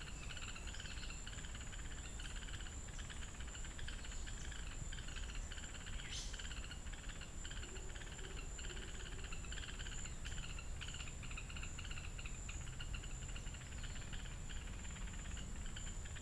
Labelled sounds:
Plain-brown Woodcreeper (Dendrocincla fuliginosa)
- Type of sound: song